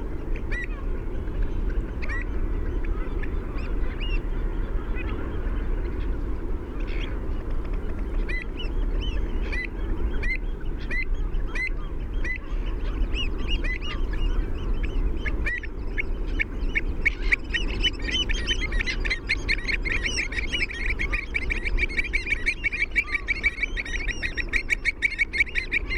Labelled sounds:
Pied Avocet (Recurvirostra avosetta)
- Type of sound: call